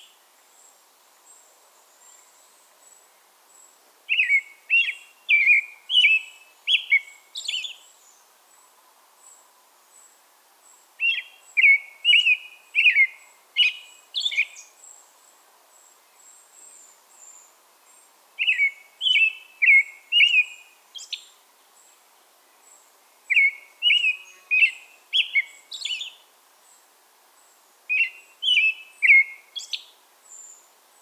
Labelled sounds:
American Robin (Turdus migratorius)